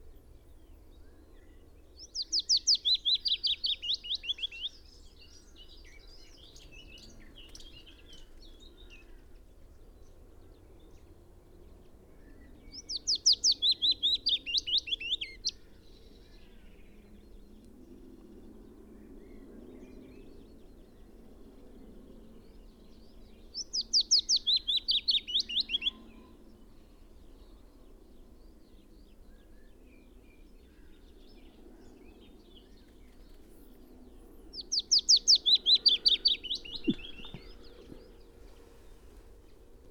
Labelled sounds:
Willow Warbler (Phylloscopus trochilus)
- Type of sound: song